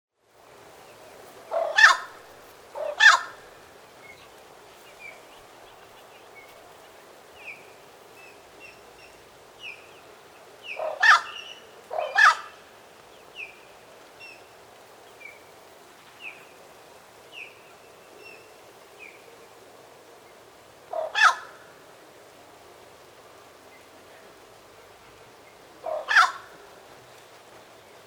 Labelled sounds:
American Crow (Corvus brachyrhynchos)
- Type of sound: call
- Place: Flamingo, Everglades National Park, Florida, United States
- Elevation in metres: 0
- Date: 2014-02-06 15:24
- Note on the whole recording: calling bird low on tree with second bird flying and landing around me hoping for handout, park-like setting near visitor's centor